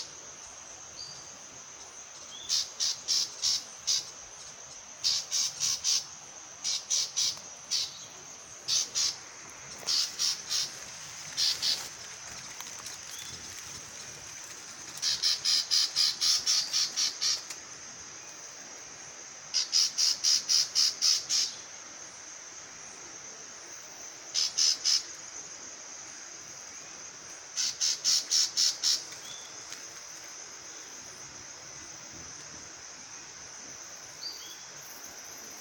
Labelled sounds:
Bay Wren (Cantorchilus nigricapillus)
- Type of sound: alarm call